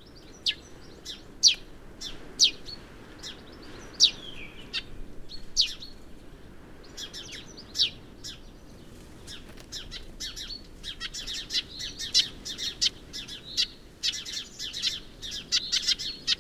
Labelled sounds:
Eurasian Tree Sparrow (Passer montanus)
- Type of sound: call